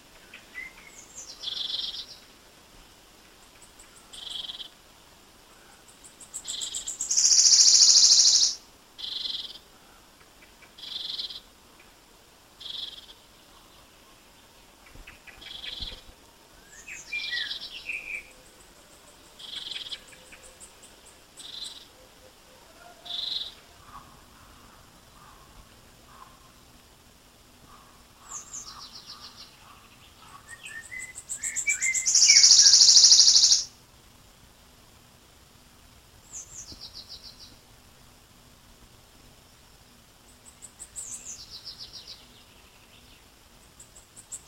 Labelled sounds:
Wood Warbler (Phylloscopus sibilatrix)